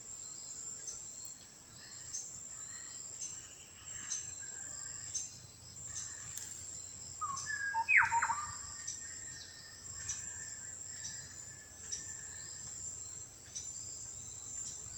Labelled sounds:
Black-bellied Wren (Pheugopedius fasciatoventris)